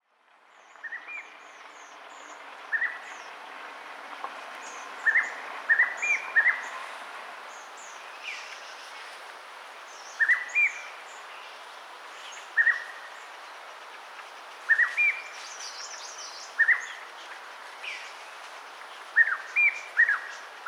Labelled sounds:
Black-streaked Scimitar Babbler (Erythrogenys gravivox)
- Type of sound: subsong
- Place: Gaoligongshan National Nature Reserve, China
- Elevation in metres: 1800
- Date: 2017-12-24 08:00